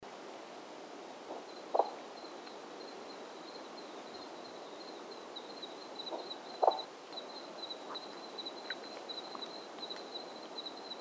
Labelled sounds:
Cinnabar Boobook (Ninox ios)
- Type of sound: song
- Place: Wolo, Kolaka Regency, South East Sulawesi, Indonesia
- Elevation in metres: 1890
- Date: 2018-09-21 03:56